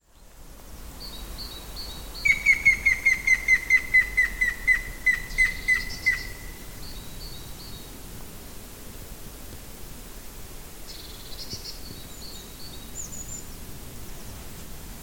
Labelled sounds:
Grey-headed Woodpecker (Picus canus)
- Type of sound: song
- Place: Sippola, Kouvola, Kymenlaakso, Finland
- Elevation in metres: 50
- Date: 2020-02-29 10:25